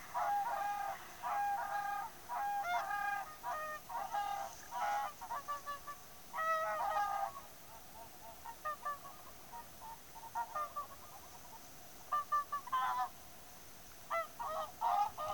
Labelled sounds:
Whooper Swan (Cygnus cygnus)
- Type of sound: flight call